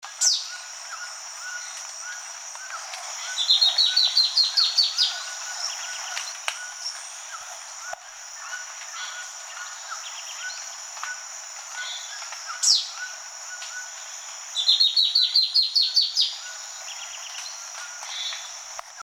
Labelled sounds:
Black-throated Antbird (Myrmophylax atrothorax)
- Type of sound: call, song
- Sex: female, male
- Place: Porto Velho, Rondônia, Brazil
- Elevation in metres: 110
- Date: 2011-10-22 09:30